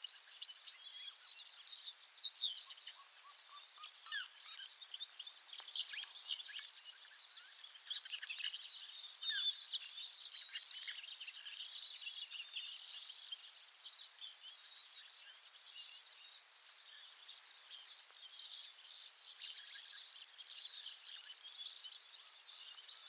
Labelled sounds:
Lawrence's Goldfinch (Spinus lawrencei)